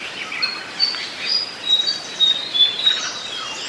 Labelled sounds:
White-browed Fantail (Rhipidura aureola)
- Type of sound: song
- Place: Bardia National Park, Churia Hill, Nepal
- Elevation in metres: 1000
- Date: 2015-05-16 07:00